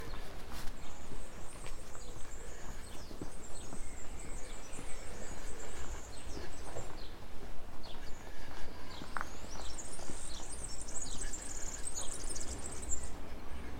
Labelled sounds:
European Serin (Serinus serinus)
- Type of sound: song
- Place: Tarragonès (near Tarragona), Tarragona, Catalunya, Spain
- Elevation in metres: 20
- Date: 2020-06-14 11:30